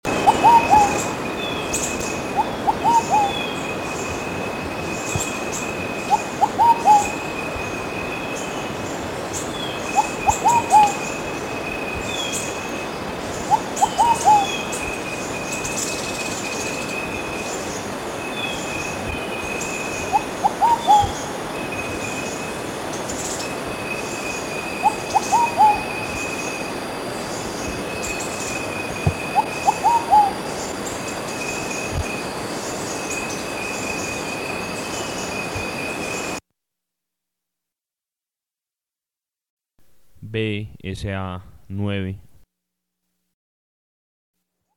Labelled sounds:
Ruddy Pigeon (Patagioenas subvinacea)
- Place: PNN Picachos, río Pato cuenca alta, Colombia
- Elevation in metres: 1300
- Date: 1997-11-01